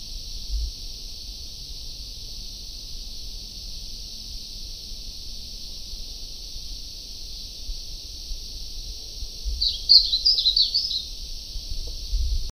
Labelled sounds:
Blackish-blue Seedeater (Amaurospiza moesta)
- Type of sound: song